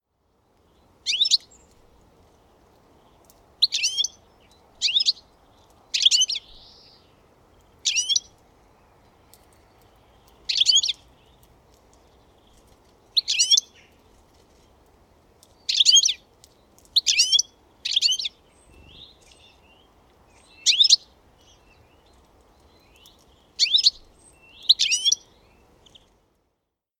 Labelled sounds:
European Goldfinch (Carduelis carduelis)
- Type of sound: call
- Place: Umeå stad, Västerbottens län, Sweden
- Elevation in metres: 10
- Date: 2021-02-06 09:00